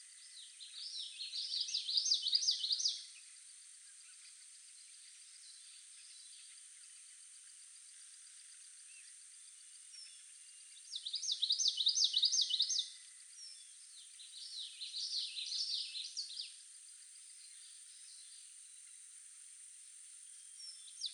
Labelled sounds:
Common Yellowthroat (Geothlypis trichas)
- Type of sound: song